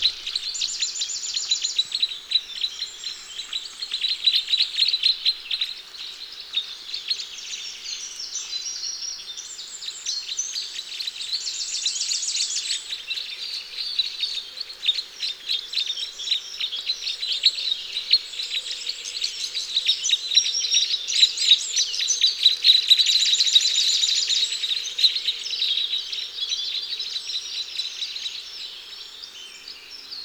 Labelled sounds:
Red Crossbill (Loxia curvirostra)
- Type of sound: flight call
- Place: Arrondissement de Rambouillet (near Gambaiseuil), Yvelines, Île-de-France, France
- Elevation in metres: 150
- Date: 2023-06-24 08:00